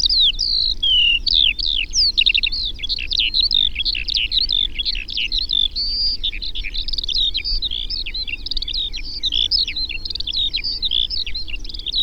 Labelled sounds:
Eurasian Skylark (Alauda arvensis)
- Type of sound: song